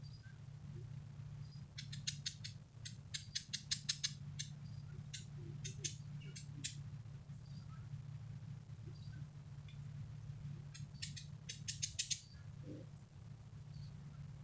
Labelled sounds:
Long-billed Wren (Cantorchilus longirostris)
- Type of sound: song
- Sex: male, uncertain
- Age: adult
- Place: Cananéia, São Paulo, Brazil
- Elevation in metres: 20
- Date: 2020-05-18 08:13
- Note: Bird siniging at the edge of a road, standing on low height vegetation, at 1,5m above ground aprox